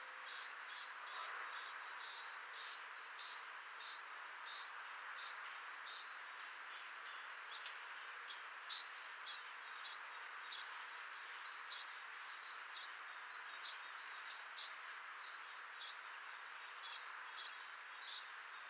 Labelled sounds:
Common Cuckoo (Cuculus canorus)
- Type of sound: begging call